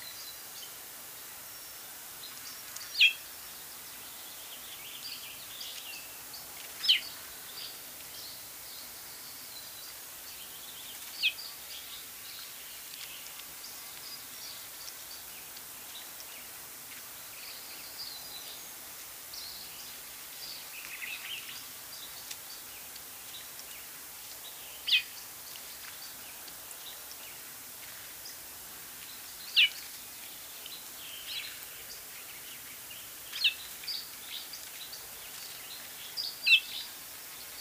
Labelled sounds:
Cassin's Finch (Haemorhous cassinii)
- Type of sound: call
- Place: Chapman Saddle Rd, Sierra County, California, United States
- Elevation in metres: 1700
- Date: 2022-05-22 08:13